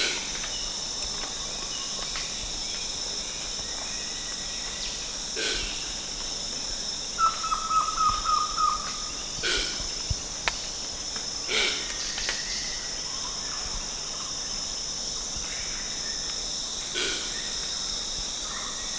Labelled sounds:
Bornean Ground Cuckoo (Carpococcyx radiceus)